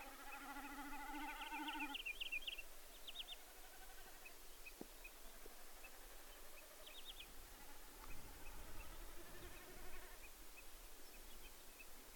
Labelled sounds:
Wood Sandpiper (Tringa glareola)